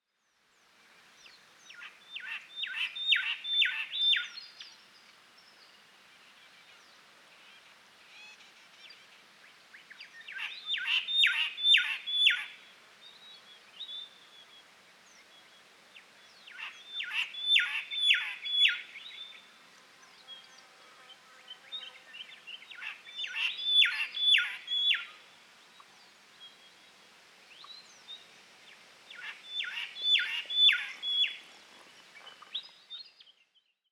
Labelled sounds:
Gilbert's Whistler (Pachycephala inornata)
- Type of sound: song
- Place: Gluepot, South Australia, Australia
- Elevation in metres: 60
- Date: 2016-08-31 09:00
- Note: Same bird as XC334047